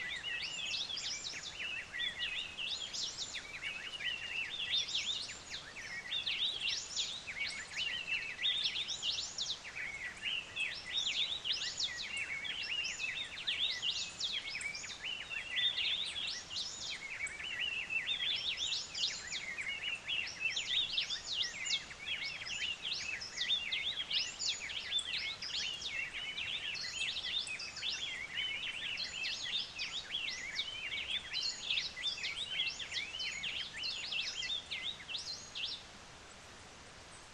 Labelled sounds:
Plain-tailed Wren (Pheugopedius euophrys)
- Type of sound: song